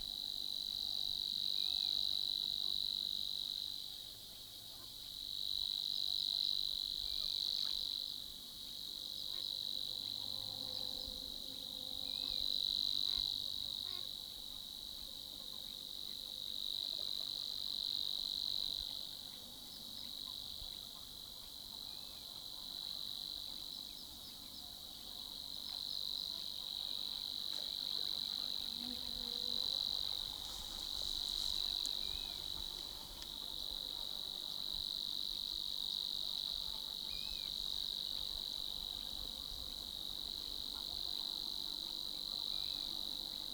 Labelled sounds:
Savi's Warbler (Locustella luscinioides)
- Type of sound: song